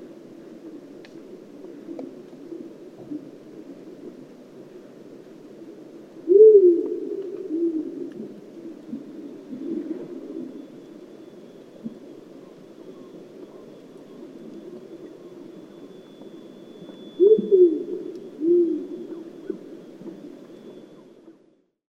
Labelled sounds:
Spotted Eagle-Owl (Bubo africanus)
- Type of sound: song